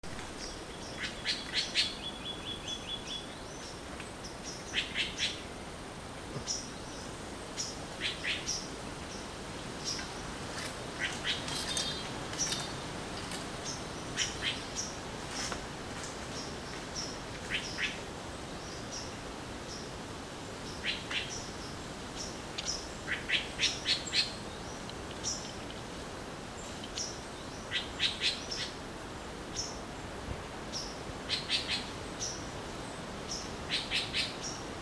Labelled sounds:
Pale-breasted Thrush (Turdus leucomelas)
- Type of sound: call
- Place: vereda El Delirio, Orocue, Casanare, Colombia
- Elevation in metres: 130
- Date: 2012-02-20 15:46